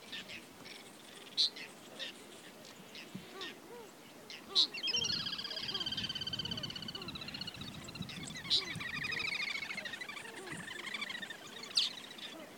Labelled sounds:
Little Grebe (Tachybaptus ruficollis)
- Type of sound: call